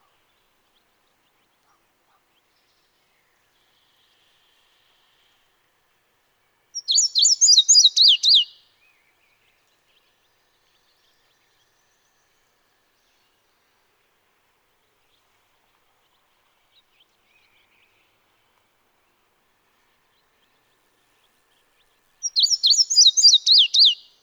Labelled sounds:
Indigo Bunting (Passerina cyanea)
- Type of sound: song